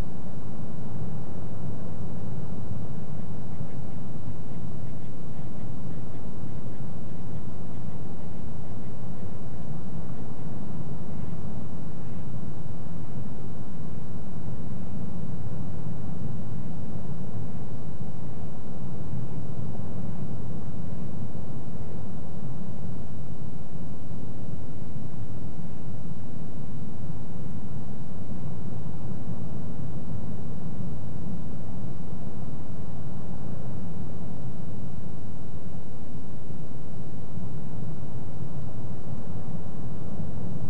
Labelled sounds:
Mallard (Anas platyrhynchos)
- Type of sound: nocturnal flight call